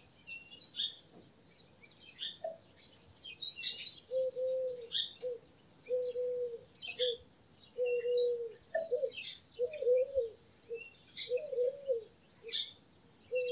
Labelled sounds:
House Sparrow (Passer domesticus)
- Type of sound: call